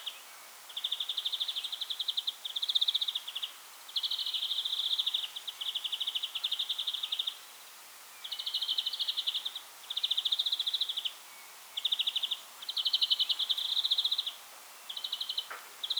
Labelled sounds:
European Greenfinch (Chloris chloris)
- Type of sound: song